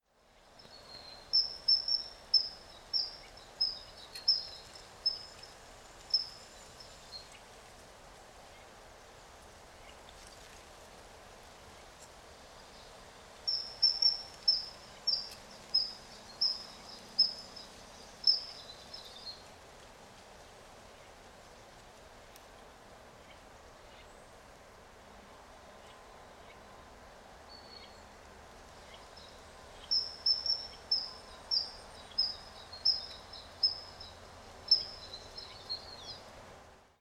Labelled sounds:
Common Kingfisher (Alcedo atthis)
- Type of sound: call
- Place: Hörnefors, Umeå, Västerbottens län, Sweden
- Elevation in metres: 10
- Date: 2020-09-14 09:00